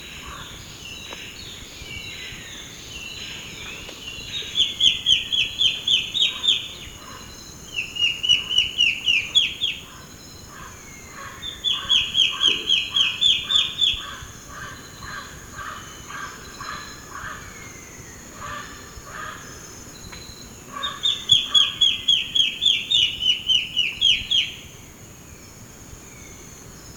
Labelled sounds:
Stub-tailed Antbird (Sipia berlepschi)
- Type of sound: duet